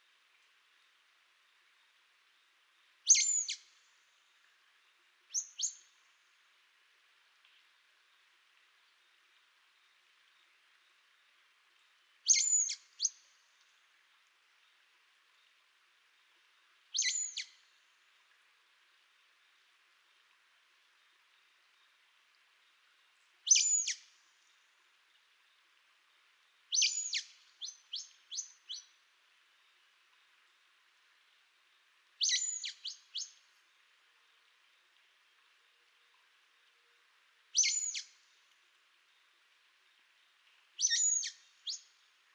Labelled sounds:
Sulphur-bellied Flycatcher (Myiodynastes luteiventris)